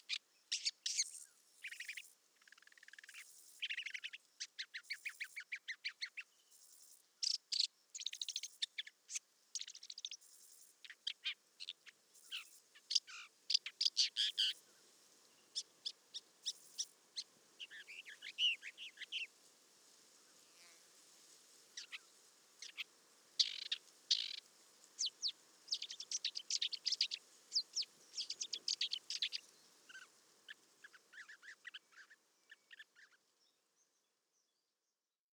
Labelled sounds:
Woodchat Shrike (Lanius senator)